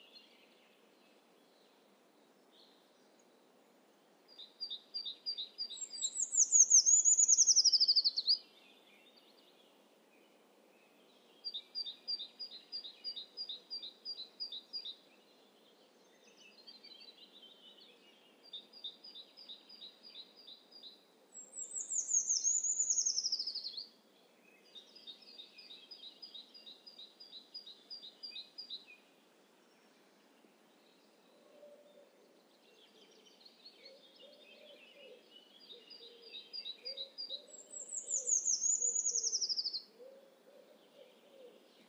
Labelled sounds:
Eurasian Treecreeper (Certhia familiaris)
- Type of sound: song